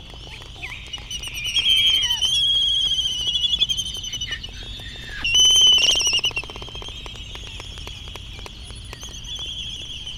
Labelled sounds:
Laysan Albatross (Phoebastria immutabilis)